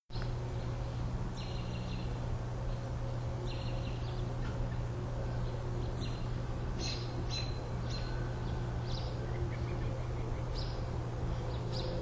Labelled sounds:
American Robin (Turdus migratorius)
- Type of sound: call
- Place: My old yard, Ossining, New York, United States
- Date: 2011-03-25 18:30